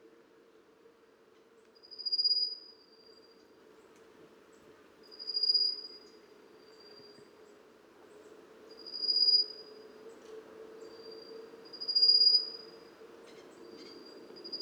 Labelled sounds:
Rufous-faced Warbler (Abroscopus albogularis)
- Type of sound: song
- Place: Alishan Township, Taiwan Province, Taiwan
- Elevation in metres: 1500
- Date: 2020-01-22 11:30